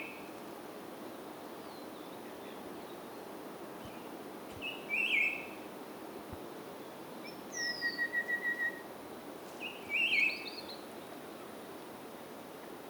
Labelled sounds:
Rufous-capped Babbler (Cyanoderma ruficeps)
- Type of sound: song